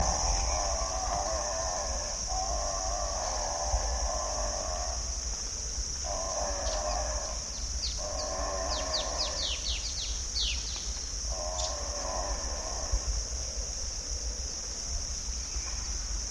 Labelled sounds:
Abbott's Booby (Papasula abbotti)
- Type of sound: call
- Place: Christmas Island, Australia
- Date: 1999-05-14
- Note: Previously published on AVoCet as AV5382. Certainty: 100%. ID determined by: seen. GPS: GeoHack